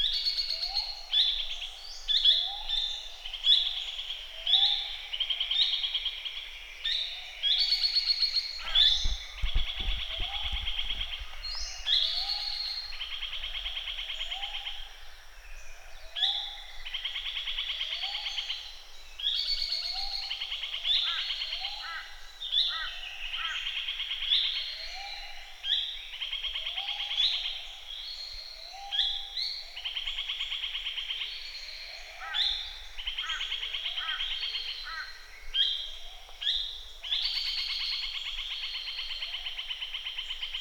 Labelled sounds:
Australian Logrunner (Orthonyx temminckii)
- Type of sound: call